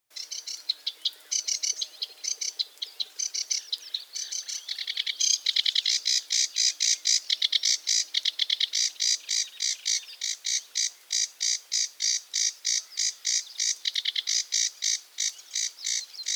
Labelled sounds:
Sedge Warbler (Acrocephalus schoenobaenus)
- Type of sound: alarm call, song
- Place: Ostvorpommern (near Ziethen), Mecklenburg-Vorpommern, Germany
- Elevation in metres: 0
- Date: 2021-05-02 12:40